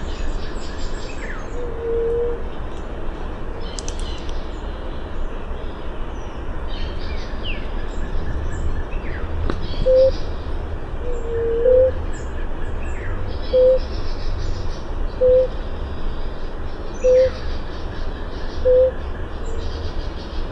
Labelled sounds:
Blue Ground Dove (Claravis pretiosa)
- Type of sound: song